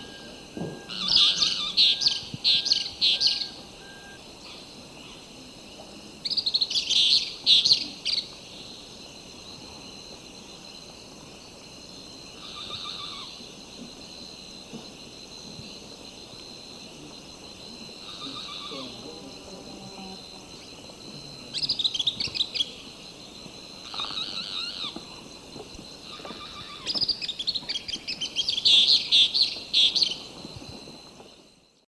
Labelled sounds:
Sulphury Flycatcher (Tyrannopsis sulphurea)